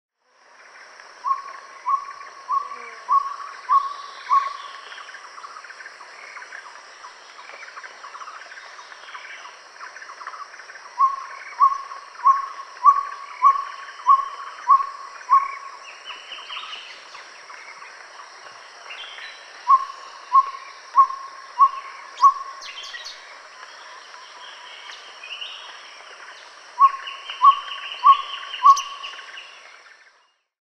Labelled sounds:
Chestnut-rumped Babbler (Stachyris maculata)